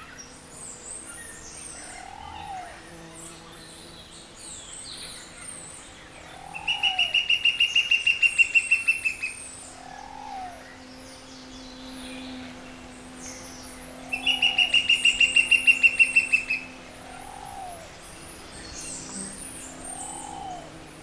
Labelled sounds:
Western Fire-eye (Pyriglena maura)